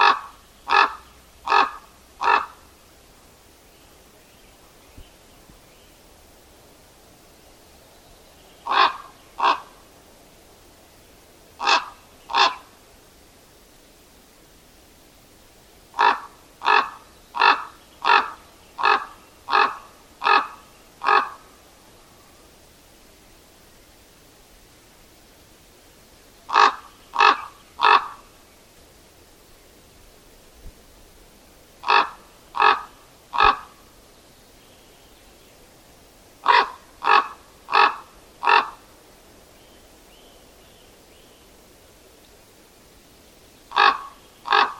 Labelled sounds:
Northern Raven (Corvus corax)
- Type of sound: call